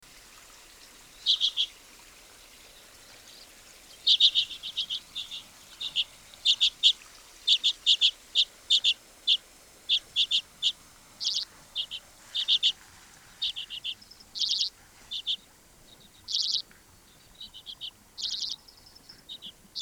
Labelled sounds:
Arctic Redpoll (Acanthis hornemanni)
- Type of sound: song
- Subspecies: exilipes
- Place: Safety Sound, Nome Census Area, Alaska, United States
- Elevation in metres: 0
- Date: 2013-05-24 12:45
- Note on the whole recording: group #3. Natural vocalizations; song from a few individuals in a fairly large (~10) bird flock flying over some willows and tundra not far off the ocean. Most birds in this flock appeared to be Hoary, though I can't rule out Common with complete certainty